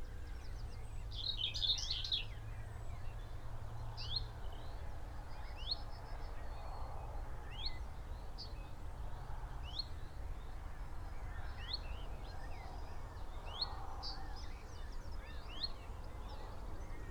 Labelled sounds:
Common Chiffchaff (Phylloscopus collybita)